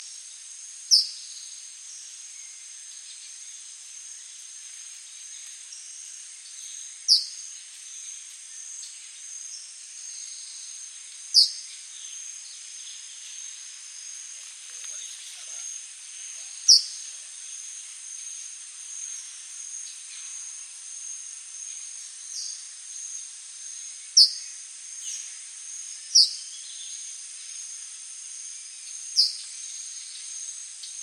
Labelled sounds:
American Pygmy Kingfisher (Chloroceryle aenea)
- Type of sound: call
- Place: La Poudrière, Cayenne, French Guiana
- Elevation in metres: 0
- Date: 2018-03-02 09:30